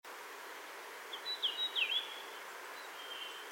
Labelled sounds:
Redwing (Turdus iliacus)
- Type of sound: song
- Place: Lierne, Trøndelag, Norway
- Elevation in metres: 440
- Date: 2020-06-09 12:25